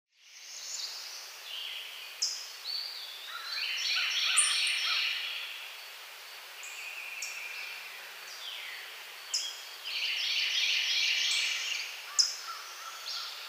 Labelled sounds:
Hooded Warbler (Setophaga citrina)
- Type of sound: call
- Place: Mammoth Cave National Park, Kentucky, United States
- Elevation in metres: 280
- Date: 2013-05-23 09:37